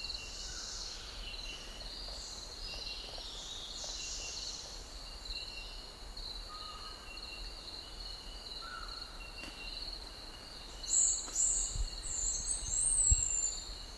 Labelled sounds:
Sao Tome Scops Owl (Otus hartlaubi)
- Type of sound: song